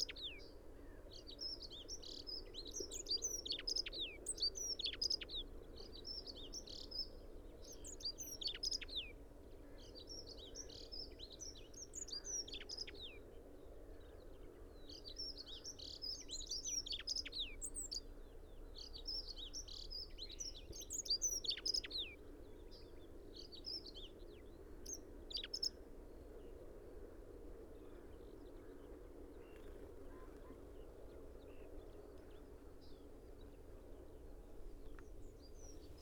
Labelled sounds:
Dunnock (Prunella modularis)
- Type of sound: song